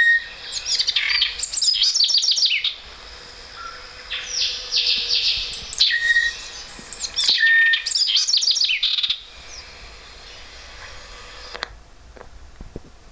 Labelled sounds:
Black-and-white Tanager (Conothraupis speculigera)
- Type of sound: song